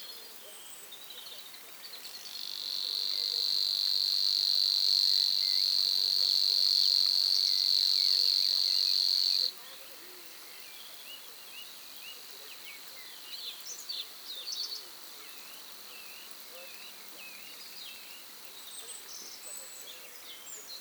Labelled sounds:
Savi's Warbler (Locustella luscinioides)